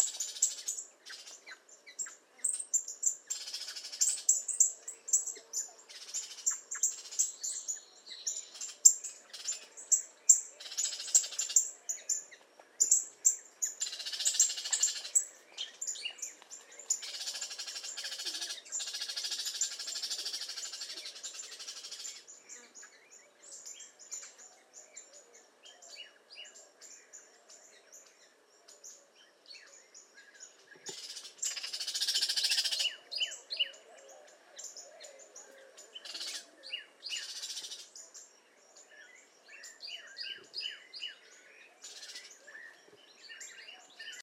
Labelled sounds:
Streak-backed Oriole (Icterus pustulatus)
- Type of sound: call